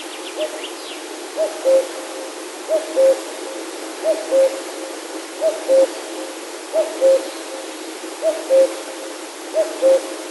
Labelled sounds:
Common Cuckoo (Cuculus canorus)
- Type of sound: song